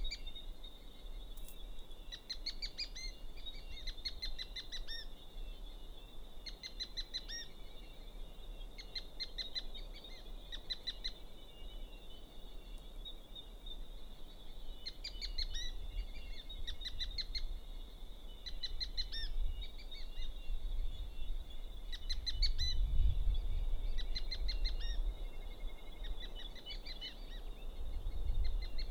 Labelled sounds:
Rusty-headed Spinetail (Synallaxis fuscorufa)
- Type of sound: song